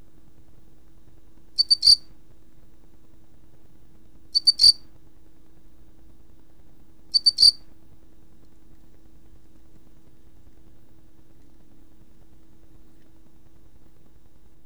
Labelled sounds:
Truljalia versicolor
- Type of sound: calling song